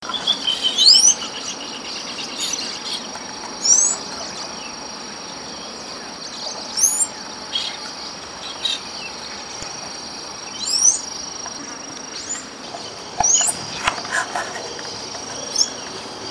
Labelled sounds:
Palm Tanager (Thraupis palmarum)
- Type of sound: song
- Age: adult
- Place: Setor Samambaia, mata seca, perto da UFG-Agronomia, Goiânia-Goiás, Brazil
- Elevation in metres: 750
- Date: 2020-09-11 8:26